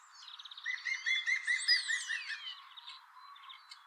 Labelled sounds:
European Green Woodpecker (Picus viridis)
- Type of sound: song
- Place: Landkreis Dahme-Spreewald (near Heidesee), Brandenburg, Germany
- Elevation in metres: 40
- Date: 2023-02-24 07:02